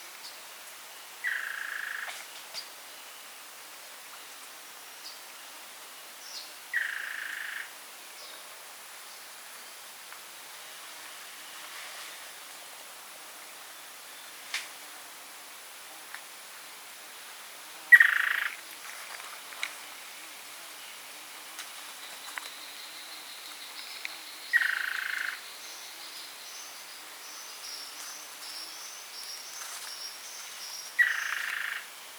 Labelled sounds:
Black-and-white Antbird (Myrmochanes hemileucus)
- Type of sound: call, song
- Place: Sani lodge, Napo, Ecuador
- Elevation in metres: 220
- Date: 2012-04-01 12:17
- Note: call/song of one bird after playback